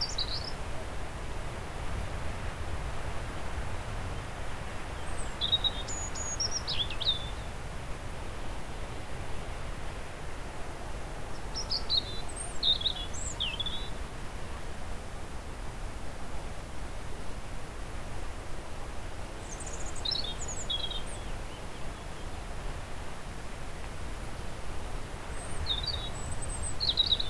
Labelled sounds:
European Robin (Erithacus rubecula)
- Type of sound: song